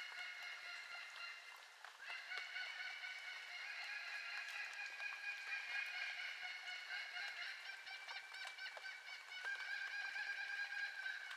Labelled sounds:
Eared Quetzal (Euptilotis neoxenus)
- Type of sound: song